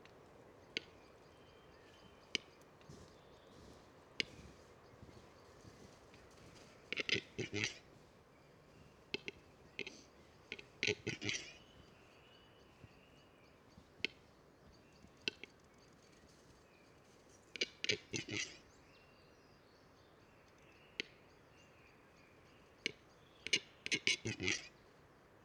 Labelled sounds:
Western Capercaillie (Tetrao urogallus)